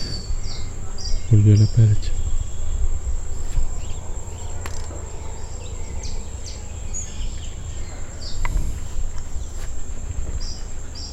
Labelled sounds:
Scaly-breasted Hummingbird (Phaeochroa cuvierii)
- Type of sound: song